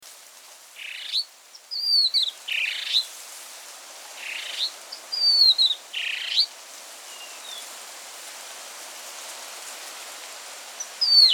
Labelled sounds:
Slender-billed Babbler (Argya longirostris)
- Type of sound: song
- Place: Kaziranga National Park, Assam, India
- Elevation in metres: 90
- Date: 2013-04-19 09:44